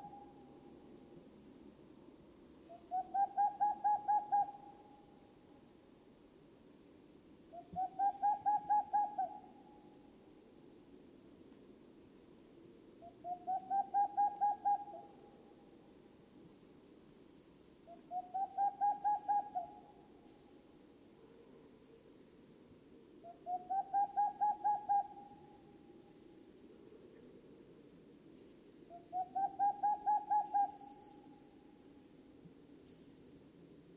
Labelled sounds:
Boreal Owl (Aegolius funereus)
- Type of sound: song